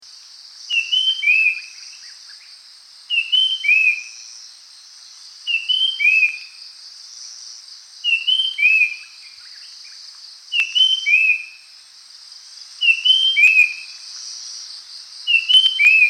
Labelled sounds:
Puff-throated Babbler (Pellorneum ruficeps)
- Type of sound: song
- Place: Ban Bang Thieo, Khao Nor Chuchi, Krabi, Thailand
- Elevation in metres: 80
- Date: 2002-04-10